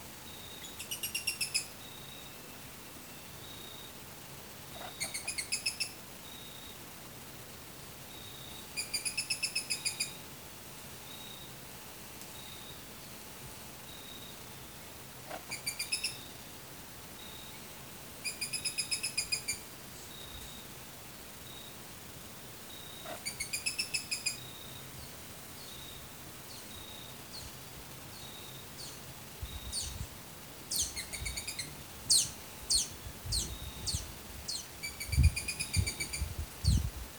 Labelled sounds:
Brown-breasted Bamboo Tyrant (Hemitriccus obsoletus)
- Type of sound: song